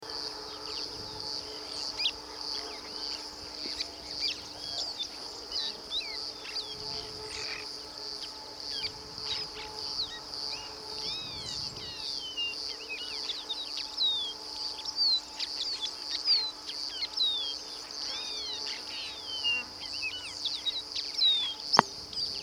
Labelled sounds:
Dark-throated Seedeater (Sporophila ruficollis)
- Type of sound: song
- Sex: male
- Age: adult
- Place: Barra do Quaraí, Rio Grande do Sul, Brazil
- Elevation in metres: 50
- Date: 2019-11-26 07:00